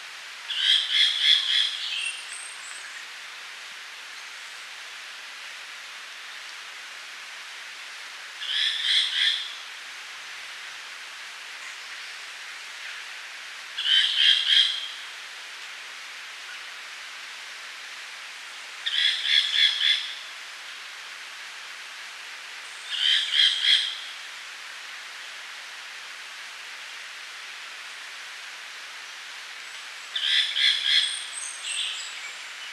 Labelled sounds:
Pernambuco Foliage-gleaner (Automolus lammi)
- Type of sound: song